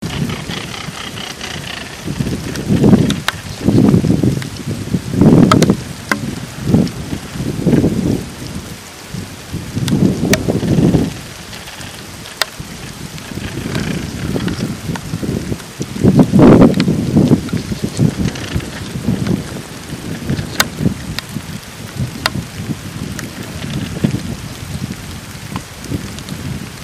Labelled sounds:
Crested Caracara (Caracara plancus)
- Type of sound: song
- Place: Urcuquí, Imbabura, Ecuador
- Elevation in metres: 2200
- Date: 2018-06-01 09:30